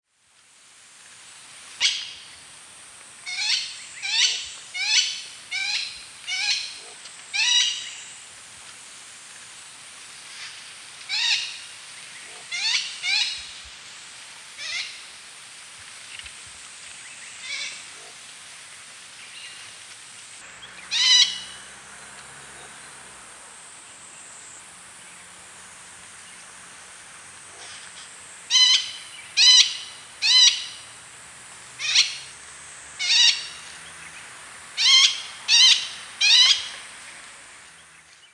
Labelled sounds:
Long-tailed Parakeet (Psittacula longicauda)
- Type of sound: song
- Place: Chiriya Tappu, South Andaman, India
- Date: 2004-12-29